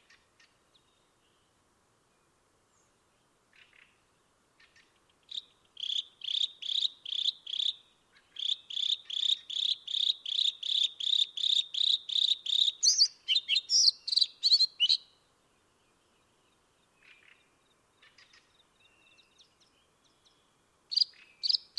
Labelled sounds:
Bluethroat (Luscinia svecica)
- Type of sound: song